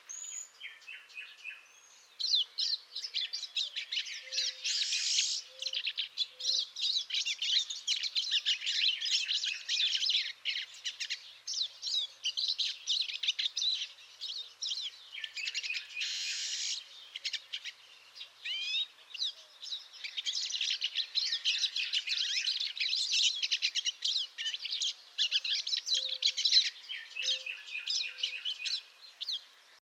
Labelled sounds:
Pine Siskin (Spinus pinus)